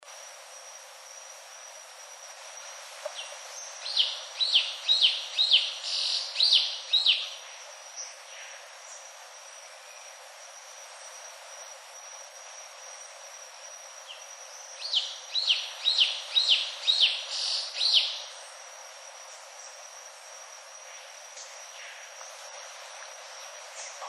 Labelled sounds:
Yellow-green Grosbeak (Caryothraustes canadensis)
- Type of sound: song
- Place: Fazenda Bananeiras, Estação Ecológica de Murici, State of Alagoas, Brazil
- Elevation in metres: 550
- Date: 2010-02-20 08:00